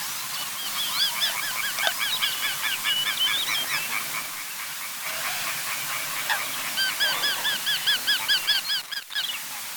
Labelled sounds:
Eurasian Wryneck (Jynx torquilla)
- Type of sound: song
- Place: Le Plessis-Lastelle, Manche, Normandie, France
- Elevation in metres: 0
- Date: 2018-04-26 21:53